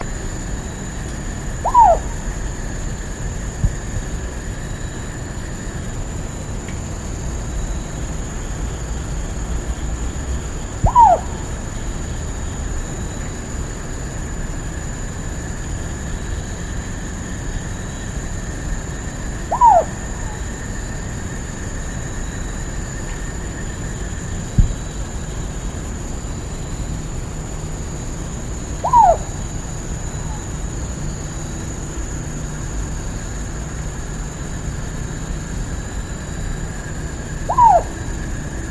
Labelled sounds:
Collared Scops Owl (Otus lettia)
- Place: Hong Kong, China
- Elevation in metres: 200
- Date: 2021-03-30 21:30